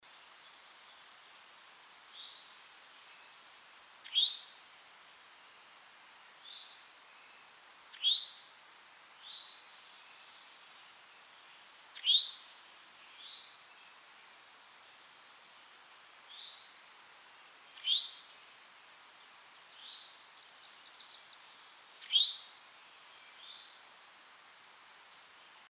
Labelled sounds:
Eastern Towhee (Pipilo erythrophthalmus)
- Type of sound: call
- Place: Cranberry Lake Park, Oakland County, Michigan, United States
- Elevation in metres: 300
- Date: 2016-06-18 09:30
- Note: High-pitched tzink and chewink calls